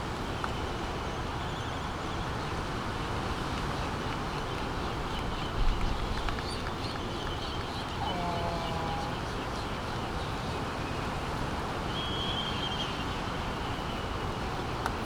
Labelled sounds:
Laysan Albatross (Phoebastria immutabilis)
- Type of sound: display